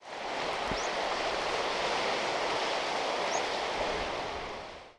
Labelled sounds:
Water Pipit (Anthus spinoletta)
- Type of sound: call
- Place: Ölands norra udde, Öland, Sweden
- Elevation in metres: 0
- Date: 2022-10-28 10:00